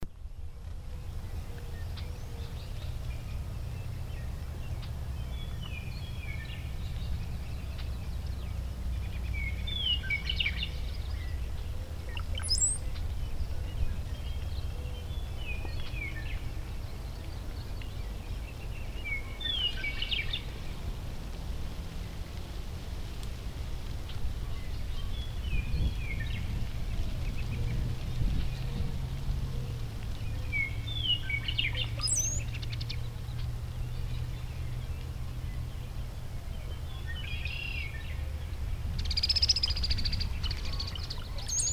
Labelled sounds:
Brown-headed Cowbird (Molothrus ater)
- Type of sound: call, song
- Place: Fort Peck, Valley County, Montana, United States
- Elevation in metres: 600
- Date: 2016-05-07 11:19